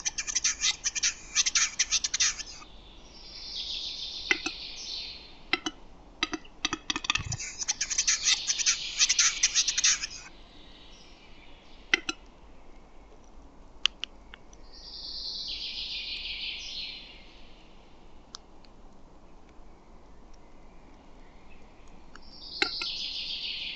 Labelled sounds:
Western Capercaillie (Tetrao urogallus)